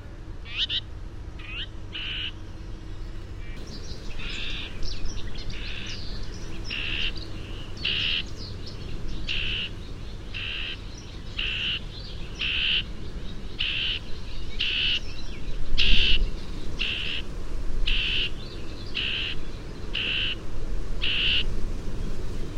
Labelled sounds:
Common Whitethroat (Curruca communis)
- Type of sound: alarm call